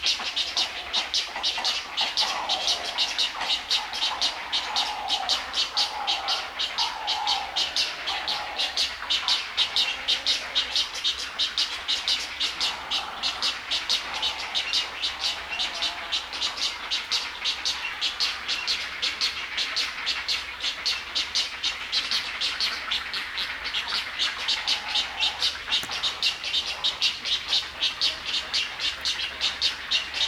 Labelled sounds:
Grey Heron (Ardea cinerea)